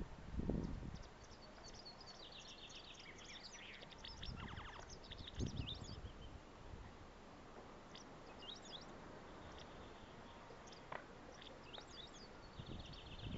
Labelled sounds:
White Wagtail (Motacilla alba)
- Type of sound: song